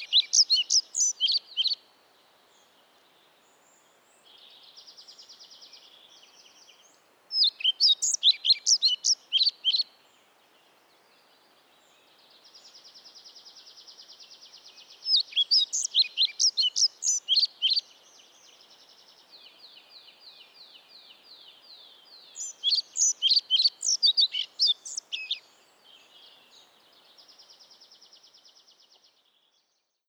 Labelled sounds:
European Pied Flycatcher (Ficedula hypoleuca)
- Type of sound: song